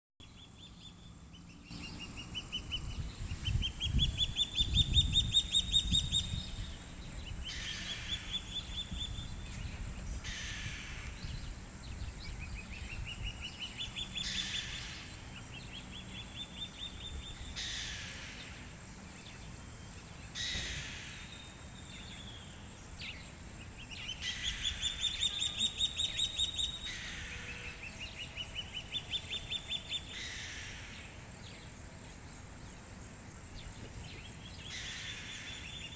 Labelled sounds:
Gabar Goshawk (Micronisus gabar)
- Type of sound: call
- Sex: female, male, uncertain
- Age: adult
- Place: University Campus, Maiduguri, Borno, Nigeria
- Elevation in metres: 340
- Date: 2021-06-22 17:30
- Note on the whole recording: Built area with human activity. Several individuals including some melanistics. Mostly sitting but sometimes flying and interacting. Not certain if interactions are courting or agonistic